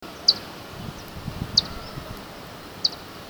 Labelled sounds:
Rufous-collared Sparrow (Zonotrichia capensis)
- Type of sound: song
- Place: University of Costa Rica (near San Pedro), Montes de Oca, San José, Costa Rica
- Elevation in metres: 1200
- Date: 2015-01-15 12:00
- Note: Intervals shortened. Amplified